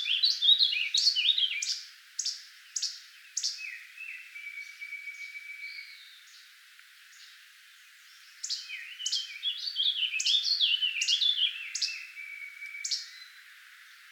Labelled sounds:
Warbling Vireo (Vireo gilvus)
- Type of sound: song